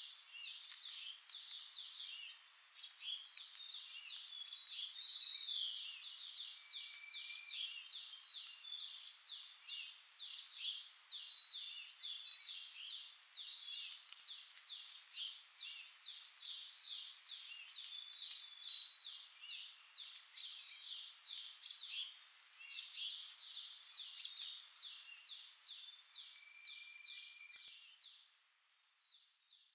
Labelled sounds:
Black-naped Monarch (Hypothymis azurea)
- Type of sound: call